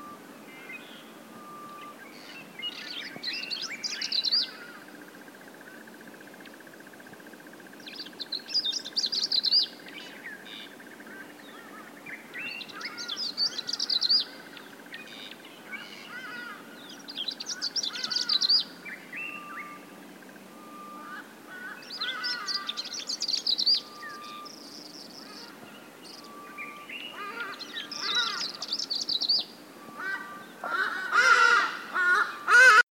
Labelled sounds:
Grey-headed Bushshrike (Malaconotus blanchoti)
- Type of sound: call